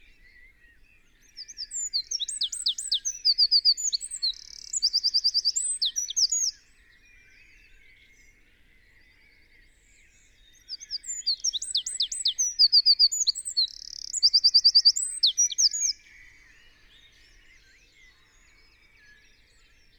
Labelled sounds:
Eurasian Wren (Troglodytes troglodytes)
- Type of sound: song
- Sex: male
- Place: Ryedale District (near Helperthorpe), North Yorkshire, England, United Kingdom
- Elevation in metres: 80
- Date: 2015-05-01 04:47